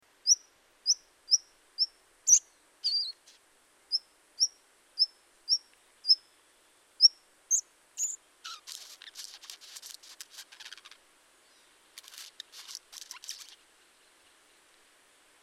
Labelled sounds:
Black Redstart (Phoenicurus ochruros)
- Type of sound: call, subsong
- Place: Tarnawa Niżna, Bieszczady Mountains, Poland
- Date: 2012-09-29 16:16
- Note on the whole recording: call and subsong, autumn